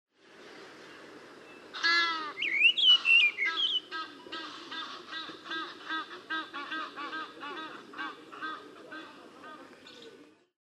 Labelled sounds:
Egyptian Goose (Alopochen aegyptiaca)
- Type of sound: call
- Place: Letaba area, Kruger National Park, Limpopo, South Africa
- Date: 2013-02-10 08:00